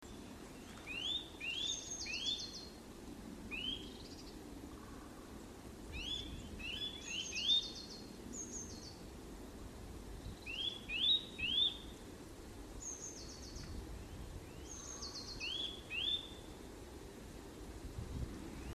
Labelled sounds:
Eurasian Nuthatch (Sitta europaea)
- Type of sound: song
- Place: Heiligenberg (Heidelberg), Karlsruhe, Baden-Württemberg, Germany
- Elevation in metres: 440
- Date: 2019-02-15 10:45